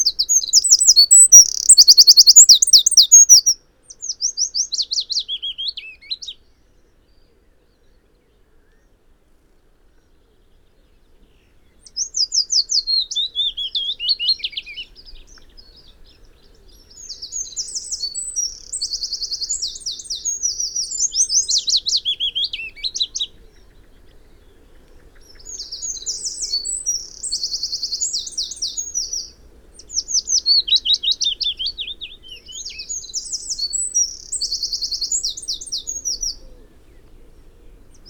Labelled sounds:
Willow Warbler (Phylloscopus trochilus)
- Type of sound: song